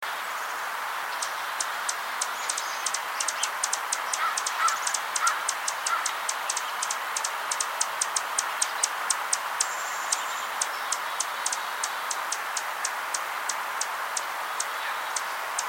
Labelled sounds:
Anna's Hummingbird (Calypte anna)
- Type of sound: call
- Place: 2310 North Wygant Street, North Portland, Multnomah County, Oregon, United States
- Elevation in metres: 60
- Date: 2019-01-04 15:56